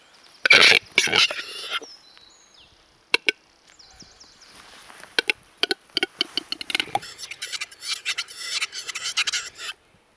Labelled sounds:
Western Capercaillie (Tetrao urogallus)
- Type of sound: call, song
- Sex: male
- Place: Great Britain (near Dunphail), Moray, Scotland, United Kingdom
- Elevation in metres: 160
- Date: 2019-05-12 10:30
- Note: Not the exactly location, in way to preserve this population